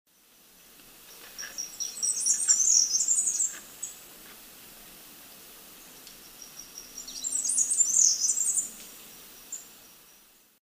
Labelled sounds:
Mountain Wren (Troglodytes solstitialis)
- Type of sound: song
- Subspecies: solstitialis
- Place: Esmeraldas: San Vicente Alto, Cordillera de Lachas, Cotacachi-Cayapas Ecological Reserve, Ecuador
- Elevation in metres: 1750